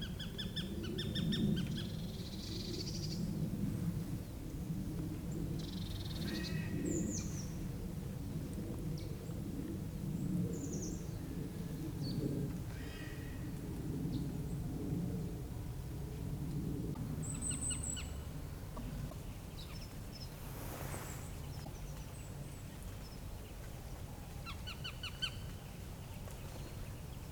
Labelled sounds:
Eurasian Sparrowhawk (Accipiter nisus)
- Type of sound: call